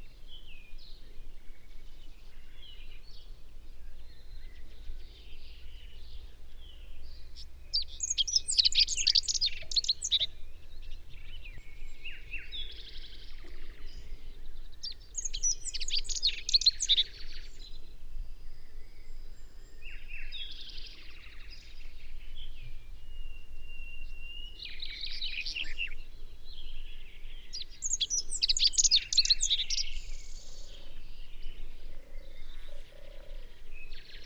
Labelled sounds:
Rock Bunting (Emberiza cia)
- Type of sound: song